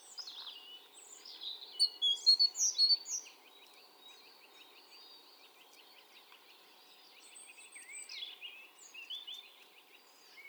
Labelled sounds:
Great Tit (Parus major)
- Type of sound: song